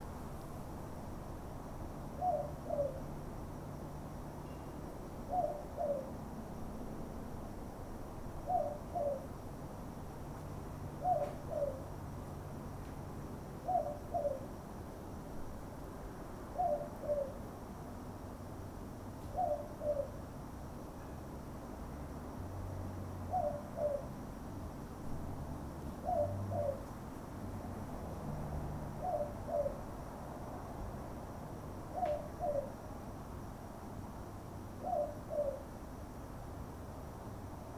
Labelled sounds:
Australian Boobook (Ninox boobook)
- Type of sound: call
- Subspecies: boobook
- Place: Mount Hawthorn, City of Vincent, Western Australia, Australia
- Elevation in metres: 30
- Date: 2022-05-09 20:00